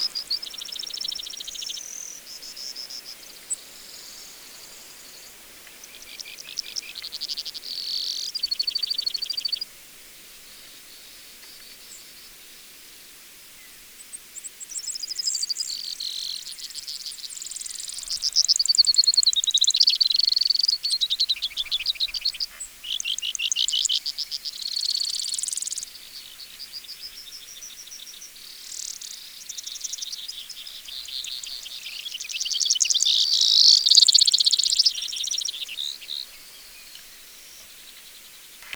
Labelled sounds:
Brewer's Sparrow (Spizella breweri)
- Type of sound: song